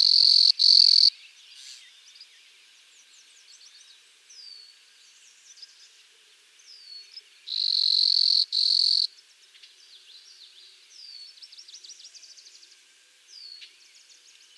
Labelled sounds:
Clay-colored Sparrow (Spizella pallida)
- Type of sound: song